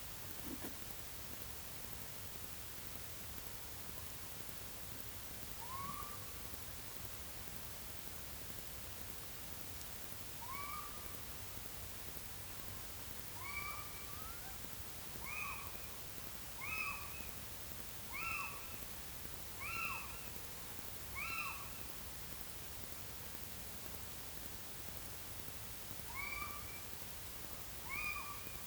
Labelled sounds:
Little Owl (Athene noctua)
- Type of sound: call